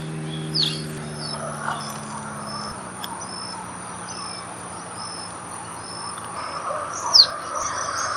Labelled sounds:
Chestnut-bellied Seedeater (Sporophila castaneiventris)
- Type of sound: song
- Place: Iranduba, Amazonas, Brazil
- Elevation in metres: 40
- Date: 2019-08-04 8:55